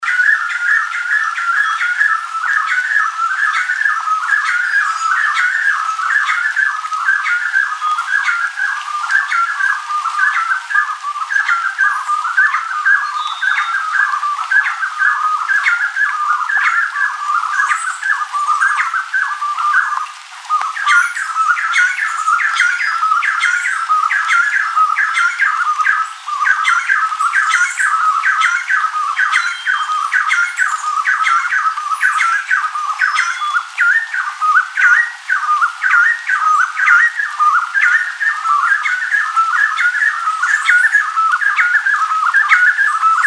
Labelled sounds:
Black-breasted Wood Quail (Odontophorus leucolaemus)
- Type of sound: song
- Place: Monte Verde Cloud Forest Reserve, Costa Rica
- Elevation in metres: 1700
- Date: 2013-05-30 07:43
- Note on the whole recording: Several birds moving through vegetation in rain